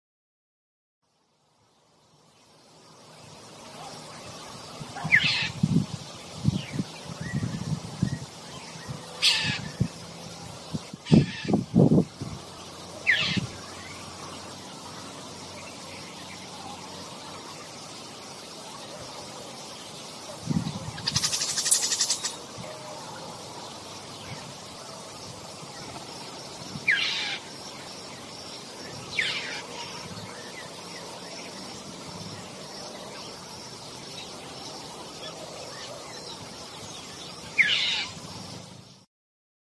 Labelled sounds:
Bronzed Cowbird (Molothrus aeneus)
- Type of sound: call, song
- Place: El Tizatillo, near Tegucigalpa, Honduras
- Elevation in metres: 1300
- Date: 2022-06-26 08:00